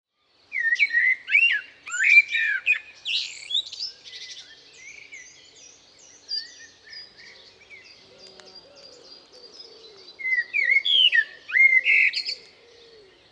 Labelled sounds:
Common Blackbird (Turdus merula)
- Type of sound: song
- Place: Saint-Ilpize, Haute-Loire, Auvergne-Rhône-Alpes, France
- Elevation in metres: 500
- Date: 2023-06-21 06:30